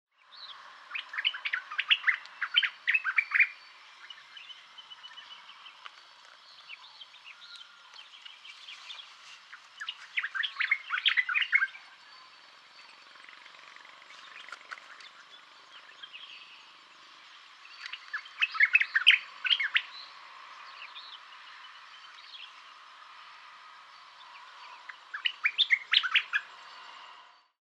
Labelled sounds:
Yellow-throated Bulbul (Pycnonotus xantholaemus)
- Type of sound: song
- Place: Highway 65, Theni County, Tamil Nadu, India
- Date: 2017-04-14 9:30